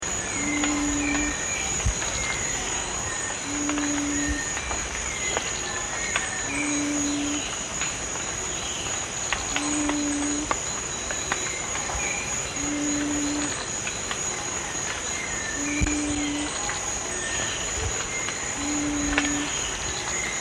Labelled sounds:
Ruddy Quail-Dove (Geotrygon montana)
- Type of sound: song
- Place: Tuichi-Hondo, 30 km se of Chalalan; Madidi NP, La Paz, Bolivia
- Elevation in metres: 350
- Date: 2001-02-24 6:19
- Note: Certainty: 95%. Not seen